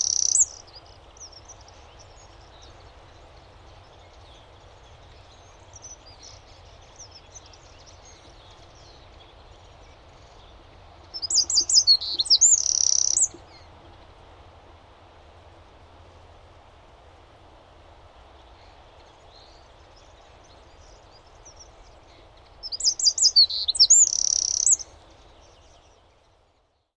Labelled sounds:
Eurasian Wren (Troglodytes troglodytes)
- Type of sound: song